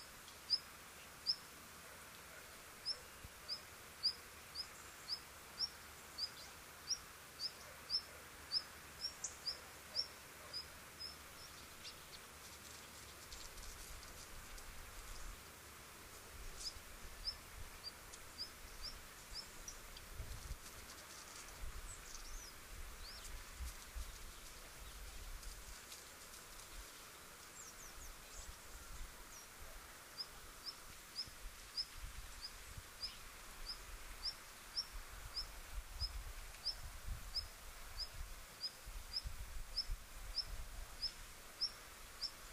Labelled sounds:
Black Redstart (Phoenicurus ochruros)